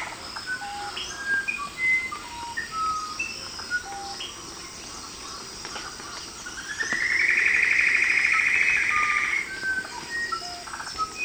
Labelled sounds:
Musician Wren (Cyphorhinus arada)
- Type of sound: song